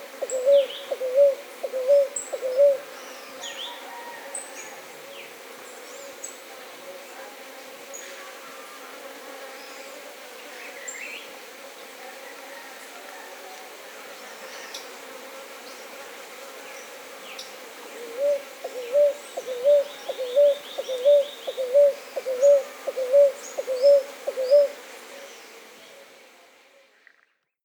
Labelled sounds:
Ruddy Ground Dove (Columbina talpacoti)
- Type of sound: song